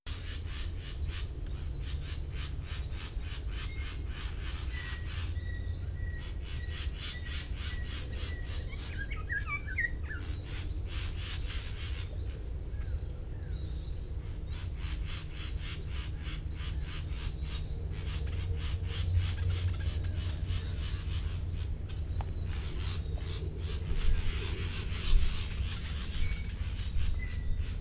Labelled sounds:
Red-throated Ant Tanager (Habia fuscicauda)
- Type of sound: call, song
- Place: Old Gamboa Road, Panama Province, Panama
- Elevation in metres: 90
- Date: 2017-11-14 06:10